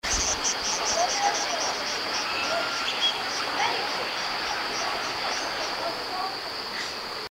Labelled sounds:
Chestnut-collared Swift (Streptoprocne rutila)
- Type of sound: call
- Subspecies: brunnitorques
- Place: Finca Las Nubes, Guatemala
- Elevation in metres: 1200
- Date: 2013-03-06 15:30
- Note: Several birds gathering over the coffee factory before settling in for the night